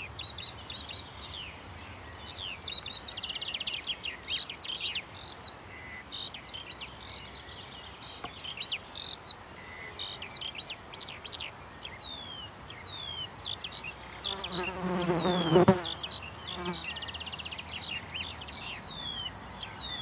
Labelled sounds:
Eurasian Skylark (Alauda arvensis)
- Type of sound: song